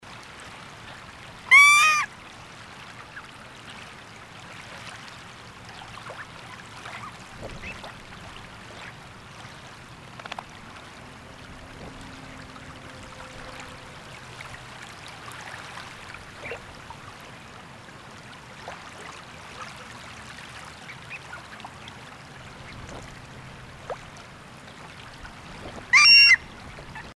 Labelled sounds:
Willet (Tringa semipalmata)
- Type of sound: call
- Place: Robert K. Rees State Park, New Port Richey, Pasco, Florida, United States
- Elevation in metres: 0
- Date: 2013-04-02 07:00
- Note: Several birds along the shoreline preening and foraging